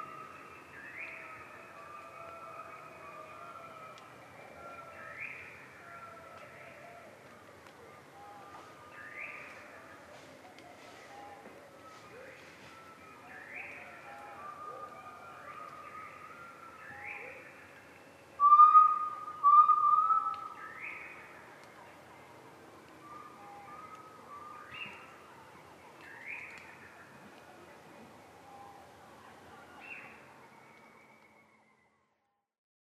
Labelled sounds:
Undulated Tinamou (Crypturellus undulatus)
- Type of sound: song